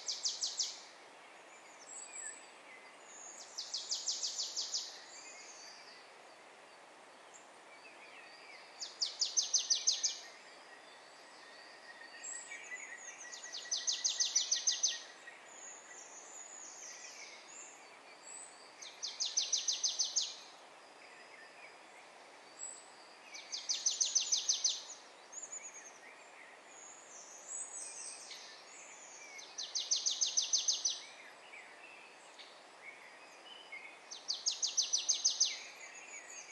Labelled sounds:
Marsh Tit (Poecile palustris)
- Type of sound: song